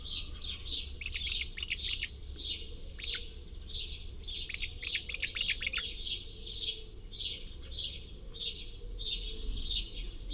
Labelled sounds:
Common House Martin (Delichon urbicum)
- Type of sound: begging call
- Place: Ryedale District (near Helperthorpe), North Yorkshire, England, United Kingdom
- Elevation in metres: 80
- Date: 2007-07-19 04:26